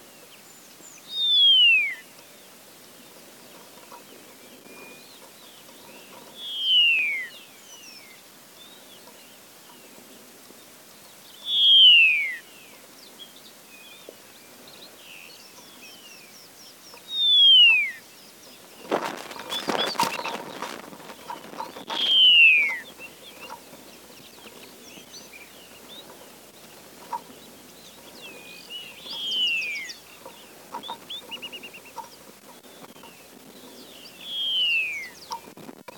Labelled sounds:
Karoo Long-billed Lark (Certhilauda subcoronata)
- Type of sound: song